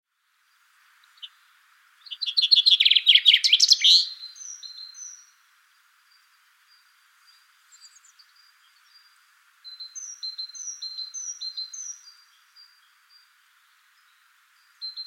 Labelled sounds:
Common Chaffinch (Fringilla coelebs)
- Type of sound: song
- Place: Bergraafplaats Persijnhof, Wassenaar, ZH, Netherlands
- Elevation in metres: 2
- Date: 2014-03-13 12:50